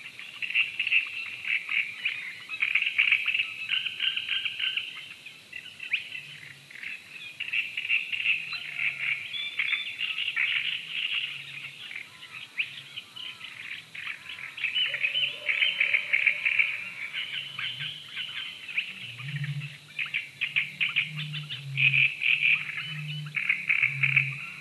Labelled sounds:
Great Reed Warbler (Acrocephalus arundinaceus)
- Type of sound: song